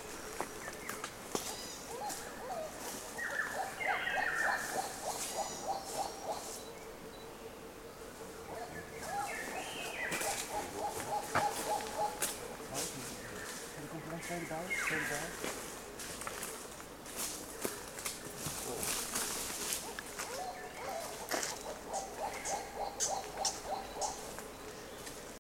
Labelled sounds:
White-cheeked Turaco (Menelikornis leucotis)
- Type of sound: call